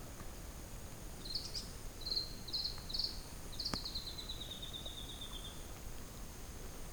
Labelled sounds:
Yellow-legged Flyrobin (Kempiella griseoceps)
- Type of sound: song
- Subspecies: kempi
- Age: adult
- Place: Kutini-Payamu (Iron Range) National Park (near Lockhart), Cook Shire, Queensland, Australia
- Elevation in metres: 70
- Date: 2022-12-18 07:00
- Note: This species has been hardly calling at all due to the very dry hot conditions here in Nov-Dec 2022; this is a slightly atypical song and I got just the one phrase